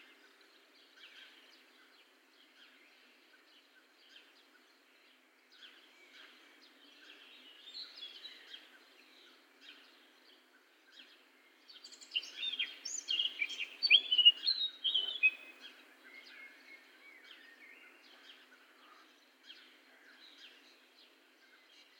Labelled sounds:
Common Blackbird (Turdus merula)